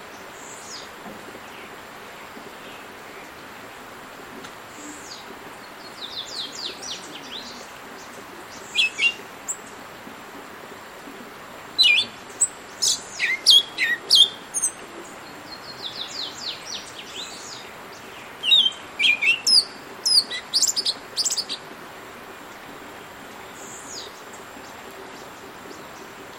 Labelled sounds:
Pale-eyed Thrush (Turdus leucops)
- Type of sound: song